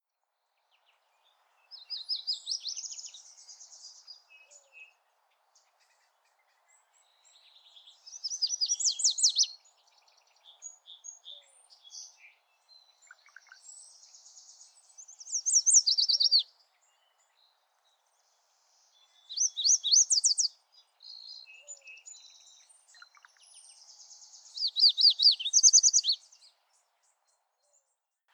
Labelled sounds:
American Yellow Warbler (Setophaga aestiva)
- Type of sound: song
- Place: Oso Flaco Lake, Nipomo, California, United States
- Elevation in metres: 0
- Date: 2013-04-14 9:24